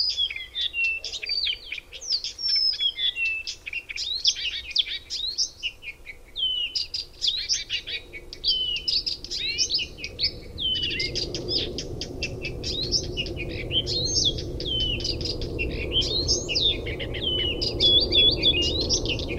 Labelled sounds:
Blyth's Reed Warbler (Acrocephalus dumetorum)